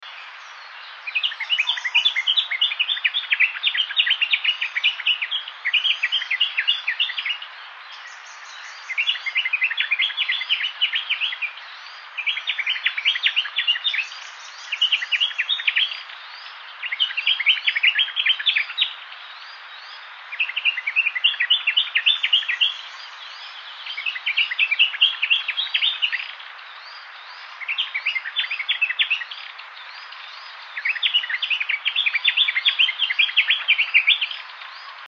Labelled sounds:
Dark Newtonia (Newtonia amphichroa)
- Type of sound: Song
- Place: Ranomafana National Park, Madagascar
- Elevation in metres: 1100
- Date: 2010-11-12 6:08